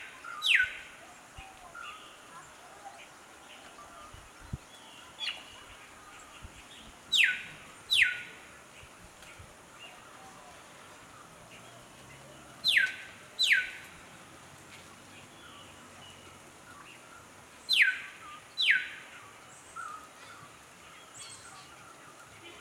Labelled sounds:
Sri Lanka Hill Myna (Gracula ptilogenys)
- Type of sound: song
- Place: Kudawa, Sinharaja, Sri Lanka
- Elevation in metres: 300
- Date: 2020-02-14 04:30